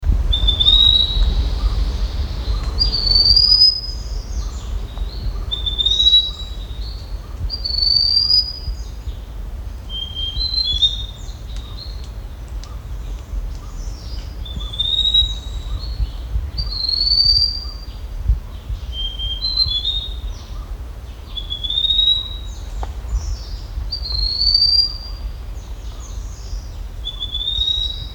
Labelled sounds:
Mountain Tailorbird (Phyllergates cucullatus)
- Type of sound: song
- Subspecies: coronatus
- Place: Doi Inthanon, Km 37 jeep track, Thailand
- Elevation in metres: 1900
- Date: 1994-12-30 08:30
- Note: amplified 5 db